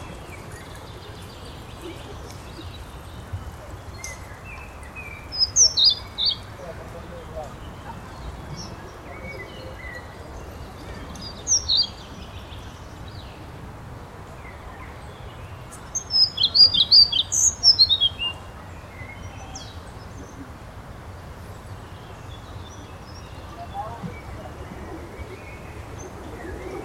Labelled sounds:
European Pied Flycatcher (Ficedula hypoleuca)
- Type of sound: song